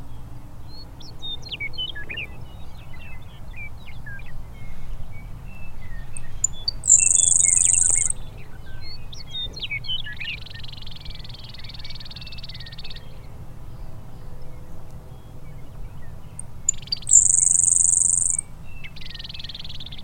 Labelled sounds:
Grasshopper Sparrow (Ammodramus savannarum)
- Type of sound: song